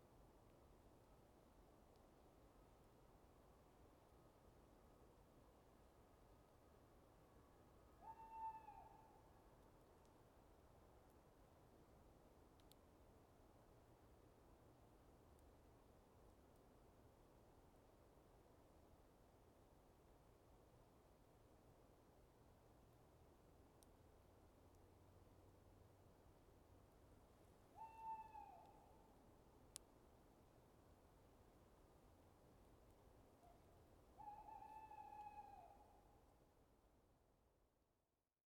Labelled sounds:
Tawny Owl (Strix aluco)
- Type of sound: call